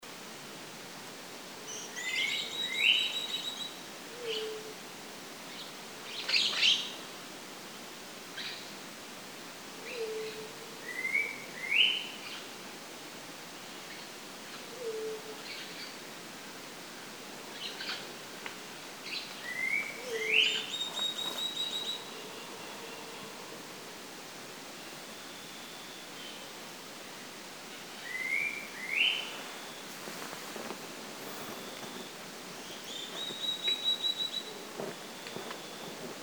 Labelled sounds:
Barred Becard (Pachyramphus versicolor)
- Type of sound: song
- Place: San Lorenzo National Parks station, Santa Marta Mountains, Colombia
- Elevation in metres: 2196
- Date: 2016-03-02 16:30
- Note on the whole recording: Apparently the very first recordings of Barred Becard (Pachyramphus versicolor) for the Santa Marta Mountains. This are the second recordings after XC306531 - The bird calls at 0:01, 0:19, and 0:32 (also at 0:48 during my announcements)